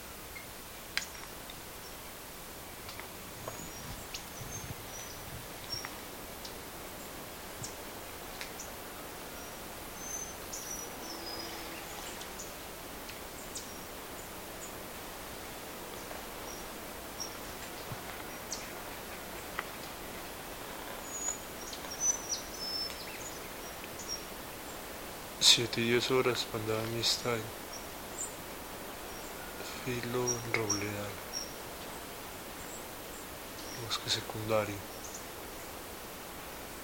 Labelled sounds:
Bluish Flowerpiercer (Diglossa caerulescens)
- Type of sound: song